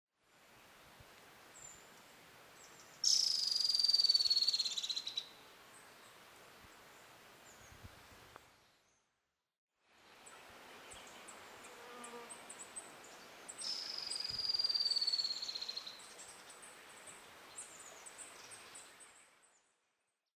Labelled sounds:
White-striped Woodcreeper (Lepidocolaptes leucogaster)
- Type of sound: song
- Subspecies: umbrosus
- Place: Km 260 on Hwy 16 to Yecora, Sonora, Mexico
- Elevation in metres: 1700
- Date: 2009-08-21 12:43
- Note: Natural song. Interval between phrases shortened